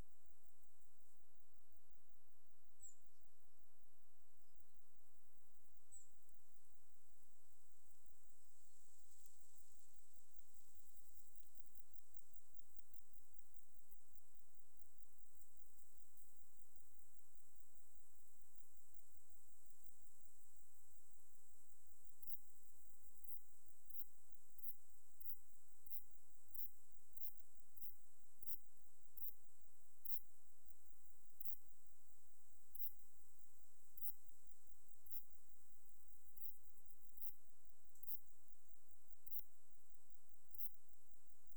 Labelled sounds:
Ephippiger diurnus
- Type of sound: calling song